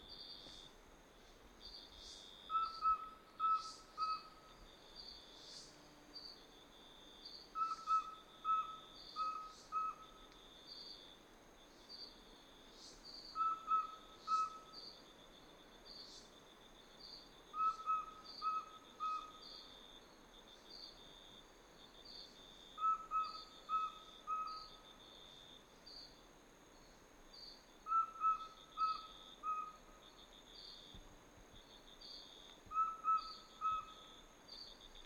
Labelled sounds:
Subtropical Pygmy Owl (Glaucidium parkeri)
- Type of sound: song
- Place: Florida, Departamento de Santa Cruz, Bolivia
- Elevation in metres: 2100
- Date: 2021-03-11 05:52